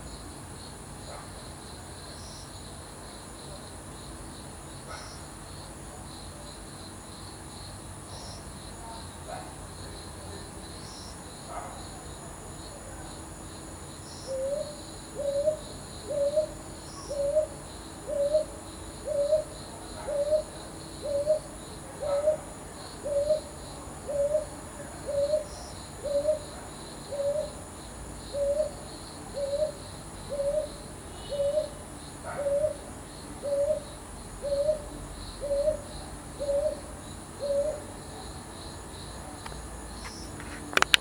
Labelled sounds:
Brown Hawk-Owl (Ninox scutulata)
- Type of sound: call